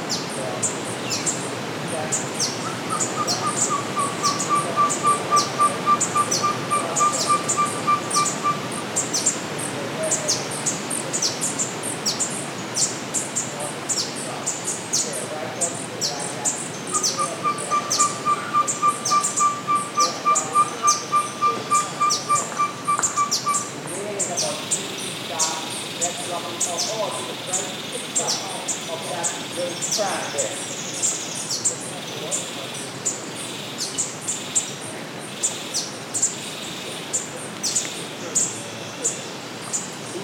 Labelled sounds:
Ferruginous Pygmy Owl (Glaucidium brasilianum)
- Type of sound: song